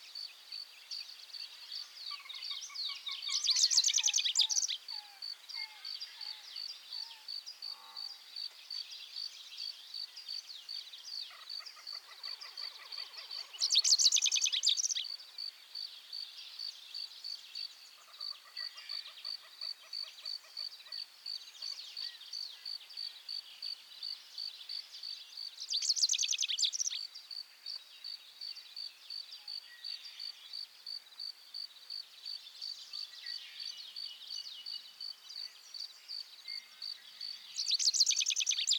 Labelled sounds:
Rufous-crowned Sparrow (Aimophila ruficeps)
- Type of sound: song